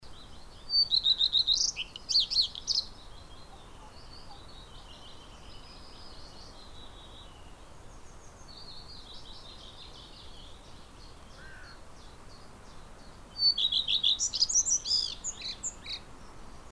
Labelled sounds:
Common Redstart (Phoenicurus phoenicurus)
- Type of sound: song
- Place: Ganzenhoek, Meijendel, Zuid-Holland, Netherlands
- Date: 2010-04-16 12:10
- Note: Male in top of tree along main cycle track. Same individual as XC47345, XC47346 and XC47347